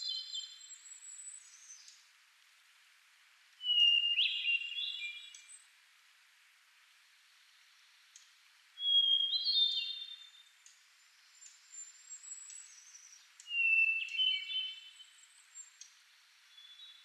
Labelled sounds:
Hermit Thrush (Catharus guttatus)
- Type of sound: song